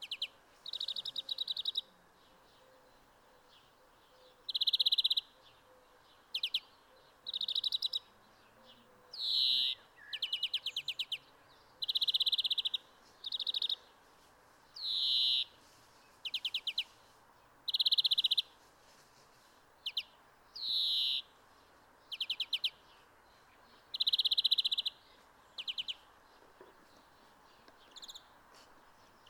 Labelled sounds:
European Greenfinch (Chloris chloris)
- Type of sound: song